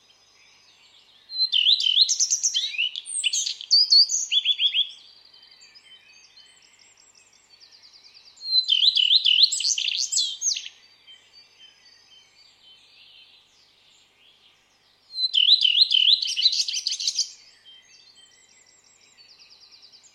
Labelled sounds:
Common Redstart (Phoenicurus phoenicurus)